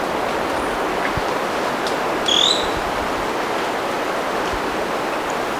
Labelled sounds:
Scale-crested Pygmy Tyrant (Lophotriccus pileatus)
- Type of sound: call
- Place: El Incienso, Peru
- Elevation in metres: 2100
- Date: 2016-10-07 12:00